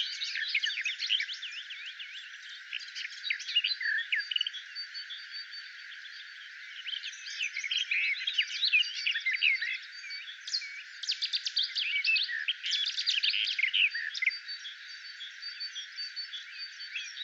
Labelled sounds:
Garden Warbler (Sylvia borin)
- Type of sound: song